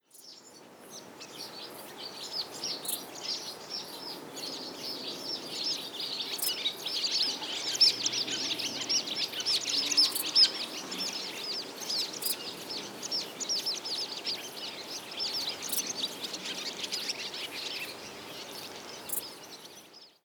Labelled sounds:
Barn Swallow (Hirundo rustica)
- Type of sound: alarm call, flight call
- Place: Gmina Krzemieniewo (near Bojanice), leszczyński, Wielkopolskie, Poland
- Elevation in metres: 100
- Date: 2021-08-09 07:25
- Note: Alarm in the presence of Sparrowhawk. Countryside. ME 66, Tascam DR-100 MK III